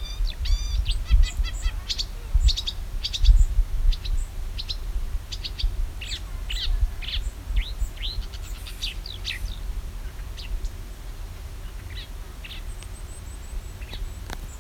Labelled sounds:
Marsh Warbler (Acrocephalus palustris)
- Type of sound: song